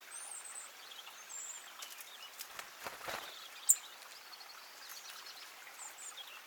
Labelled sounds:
Song Thrush (Turdus philomelos)
- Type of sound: flight call
- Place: Córdoba (near Santa María de Trassierra), Córdoba, Andalucía, Spain
- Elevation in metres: 360
- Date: 2020-02-04